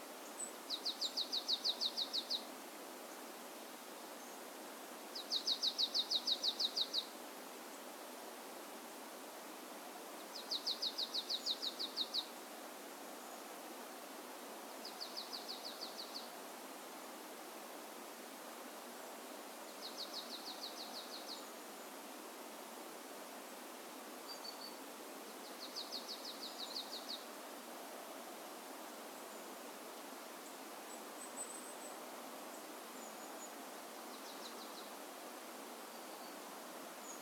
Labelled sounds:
Marsh Tit (Poecile palustris)